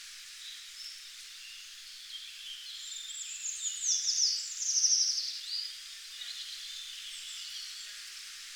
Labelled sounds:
Eurasian Treecreeper (Certhia familiaris)
- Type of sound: song
- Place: Viggiano, Provincia di Potenza, Basilicata, Italy
- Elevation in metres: 1500
- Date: 2017-06-08 11:00